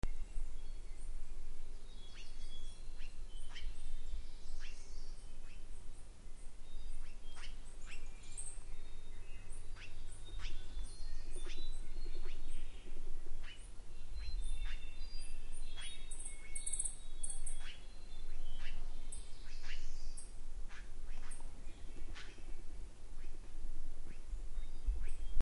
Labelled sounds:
Unicolored Jay (Aphelocoma unicolor)
- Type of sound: begging call
- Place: above Valle Nacional km 95, Mexico
- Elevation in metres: 2080
- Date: 2007-05-30 13:15